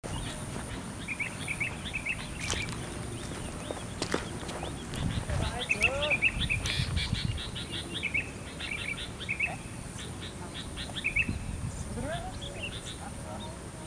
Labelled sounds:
Sooty-headed Bulbul (Pycnonotus aurigaster)
- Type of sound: song
- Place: Kaliwungu, Kabupaten Kendal, Jawa Tengah, Indonesia
- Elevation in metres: 0
- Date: 2017-02-18 09:30